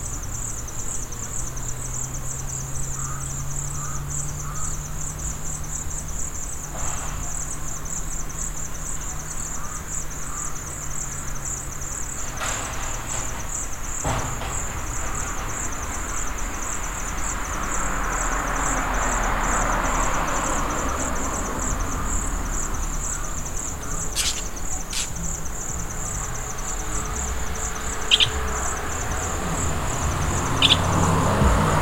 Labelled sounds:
Fork-tailed Drongo (Dicrurus adsimilis)
- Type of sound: alarm call